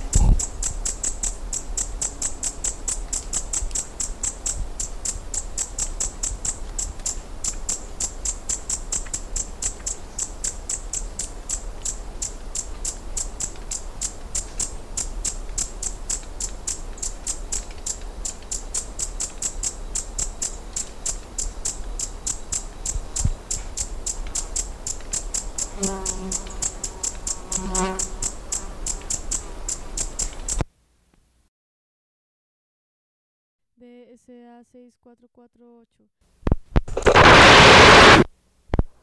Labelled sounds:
Speckled Hummingbird (Adelomyia melanogenys)
- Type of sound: call